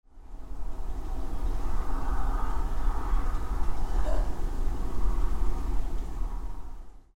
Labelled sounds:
Little Bittern (Ixobrychus minutus)
- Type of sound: nocturnal flight call
- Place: Eemnes, Eemnes, Utrecht, Netherlands
- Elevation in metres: 0
- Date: 2023-07-08 04:54
- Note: Nocmig recording. Recorded in a small village near pastureland and lakes. Recording amplified, not filtered